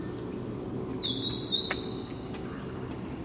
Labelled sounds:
Grey-headed Canary-flycatcher (Culicicapa ceylonensis)
- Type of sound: song
- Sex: male
- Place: Forest Research Institute Malaysia FRIM, Malaysia
- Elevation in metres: 260
- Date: 2015-08-02 08:00